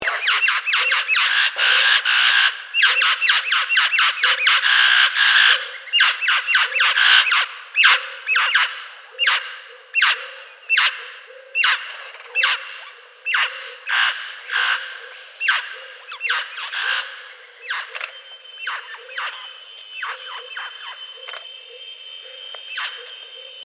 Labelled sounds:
Kawall's Amazon (Amazona kawalli)
- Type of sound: call
- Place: Cristalino Jungle Lodge, MT, Brazil
- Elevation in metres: 250
- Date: 2009-09-21 17:00
- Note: calls in flight from a pair of birds